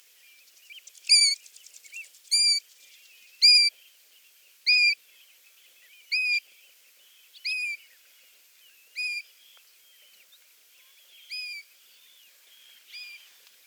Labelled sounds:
European Golden Plover (Pluvialis apricaria)
- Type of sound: flight call
- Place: Leuchtturm - Westerhever (near Westerhever), Schleswig-Holstein, Germany
- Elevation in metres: 0
- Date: 2023-08-21 19:30